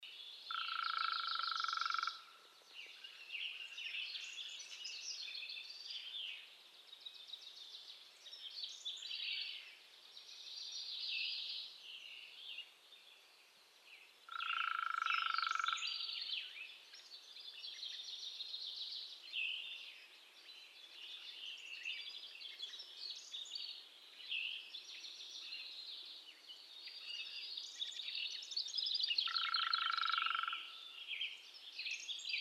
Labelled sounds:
Hairy Woodpecker (Leuconotopicus villosus)
- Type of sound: drumming
- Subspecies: icastus
- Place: Arcadia Campground, Pinalenos, Graham County, Arizona, United States
- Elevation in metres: 2000
- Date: 2015-06-03 05:46
- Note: ID circumstantial, based on calls from same spot and quality of the drum